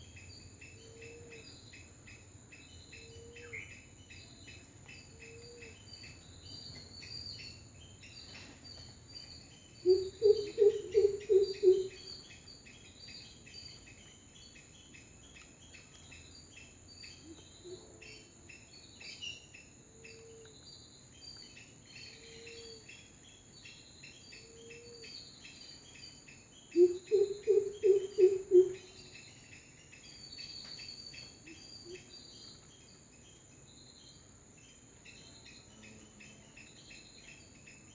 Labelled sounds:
Greater Coucal (Centropus sinensis)